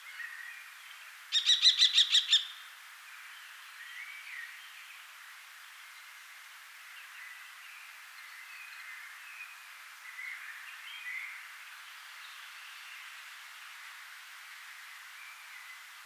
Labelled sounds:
Common Kestrel (Falco tinnunculus)
- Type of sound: call, flight call
- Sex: male
- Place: Paslières, Puy-de-Dôme, Auvergne-Rhône-Alpes, France
- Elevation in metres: 400
- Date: 2019-05-13 20:30
- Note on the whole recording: Male Common Kestrel (Austremonius) calling in flight its mate (Ermengard) perched on a tree a few meters away. Recorded slightly before XC474122. Distance: 20-40m Equipment: Tascam DR05 + Sennheiser ME66 + Rycote Windjammer Edits: -24dB high-pass filter at 1400Hz , + 5dB amplification